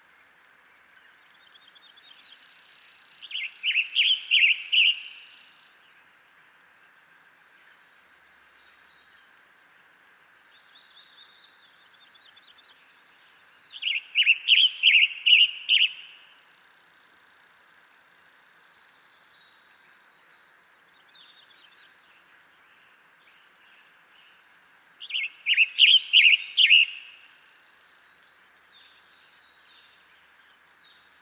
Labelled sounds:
Western Tanager (Piranga ludoviciana)
- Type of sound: song